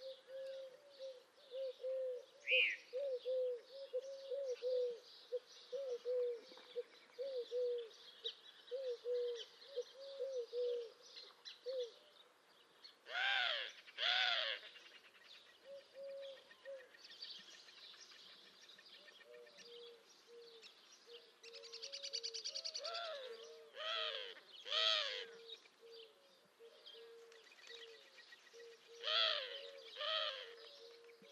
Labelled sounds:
Eurasian Collared Dove (Streptopelia decaocto)